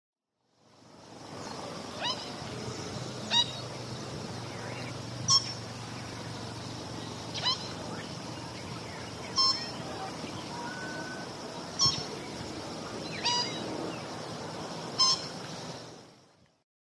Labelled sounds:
Least Grebe (Tachybaptus dominicus)
- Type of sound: call
- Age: adult
- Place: El Tizatillo, near Tegucigalpa, Honduras
- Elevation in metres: 1300
- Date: 2022-06-26 08:00